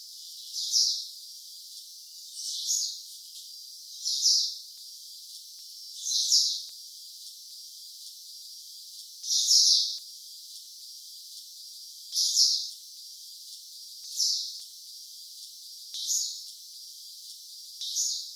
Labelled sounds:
Mascarene Martin (Phedina borbonica)
- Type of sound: flight call
- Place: Antsalova, Mahajanga, Madagascar
- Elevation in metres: 40
- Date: 2015-11-18 08:30